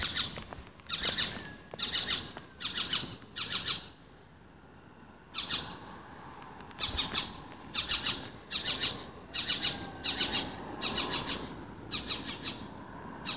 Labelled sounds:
Little Owl (Athene noctua)
- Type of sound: aberrant, alarm call
- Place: Lole Ribara (near Ostružnica), Grad Beograd, Vojvodina, Serbia
- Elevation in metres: 70
- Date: 2022-07-22 04:30